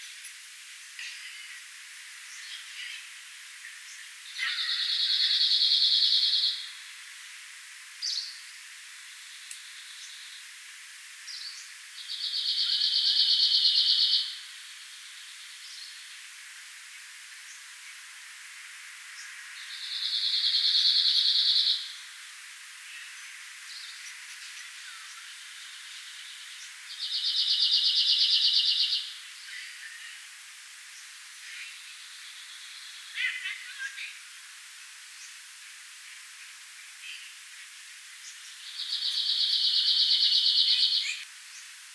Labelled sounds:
Arctic Warbler (Phylloscopus borealis)
- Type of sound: song